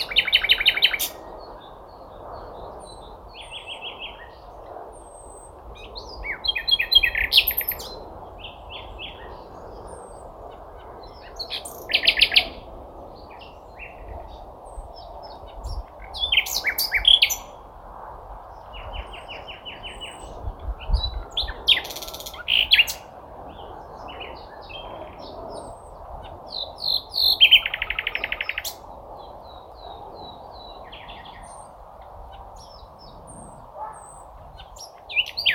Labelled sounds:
Common Nightingale (Luscinia megarhynchos)
- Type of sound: song